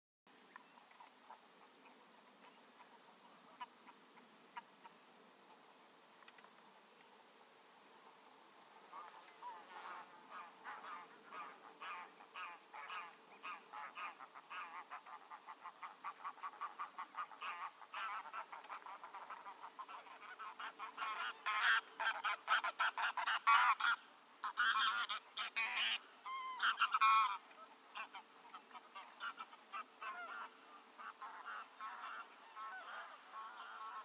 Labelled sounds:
Greylag Goose (Anser anser)
- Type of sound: flight call, wing flapping
- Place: Kiesgrube Thaining, near Vilgertshofen, Landsberg/Lech, Oberbayern, Bayern, Germany
- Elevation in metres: 700
- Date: 2019-07-16 20:04
- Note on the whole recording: a group of Goose, circling around, first far away, then coming nearer, after 01:00 very near